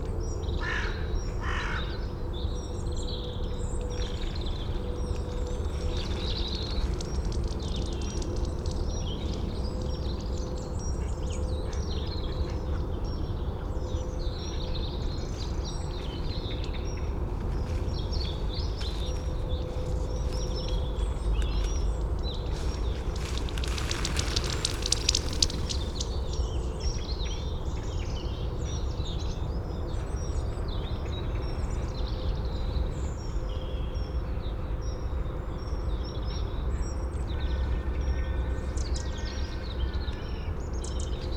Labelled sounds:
Corn Bunting (Emberiza calandra)
- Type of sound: call